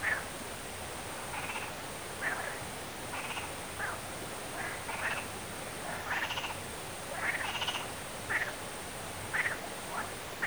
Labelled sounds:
Levante water frog (Pelophylax bedriagae)